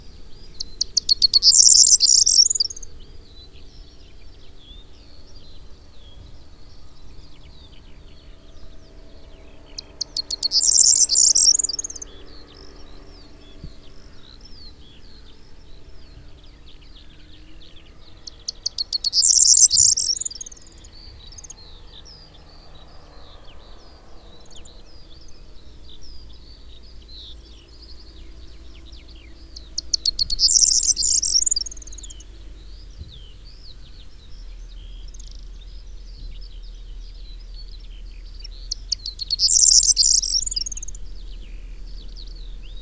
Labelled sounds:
Corn Bunting (Emberiza calandra)
- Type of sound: song
- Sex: male
- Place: Ryedale District (near Helperthorpe), North Yorkshire, England, United Kingdom
- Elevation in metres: 80
- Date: 2012-06-30
- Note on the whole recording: Corn bunting song ... not filtered ... parabolic ... windy ... background noise